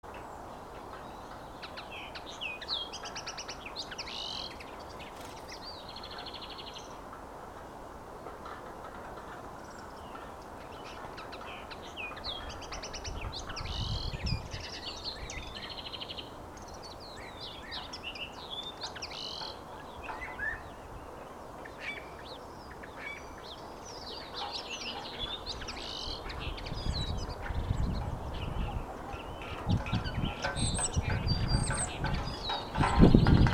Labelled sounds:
Common Linnet (Linaria cannabina)
- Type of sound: song
- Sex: male
- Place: Viktoriya, gorod Cheboksary, Chuvashia, Russian Federation
- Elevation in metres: 120
- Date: 2020-05-02 10:30